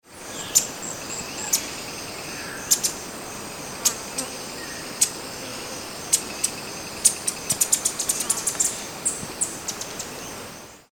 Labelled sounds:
Green-and-gold Tanager (Tangara schrankii)
- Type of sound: call
- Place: ExplorNapo and ACTS, Loreto, Peru
- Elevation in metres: 100
- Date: 2011-08-10 10:33
- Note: Pair at edge of lodge clearing. Taking flight at end